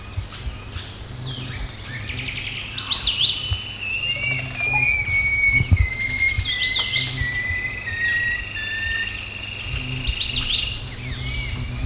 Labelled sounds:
Long-tailed Woodcreeper (Deconychura longicauda)
- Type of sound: song
- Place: Pantiacolla Lodge, Madre de Dios, Peru
- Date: 2001-10-09
- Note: single song; overlain with other species. Habitat: Evergreen lowland forest, Terra firme forest. Ref: PC12B440